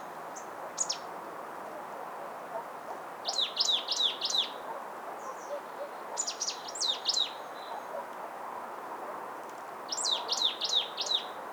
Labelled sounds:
Marsh Tit (Poecile palustris)